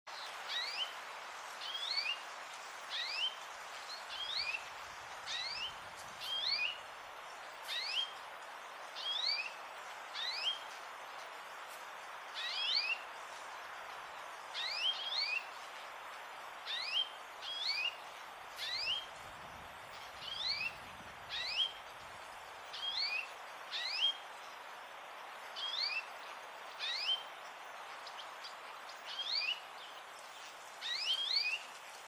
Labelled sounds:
European Greenfinch (Chloris chloris)
- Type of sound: alarm call
- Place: alrededores de estepa, sevilla, andalucía, Spain
- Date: 2015-06-13